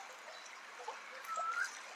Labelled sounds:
Little Owl (Athene noctua)
- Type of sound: call
- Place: Briteiros (Santo Estêvão), Guimarães, Braga, Portugal
- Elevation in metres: 130
- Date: 2023-12-25 13:09